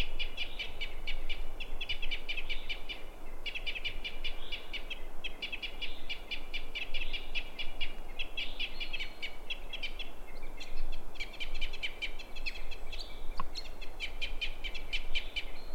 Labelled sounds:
Red Crossbill (Loxia curvirostra)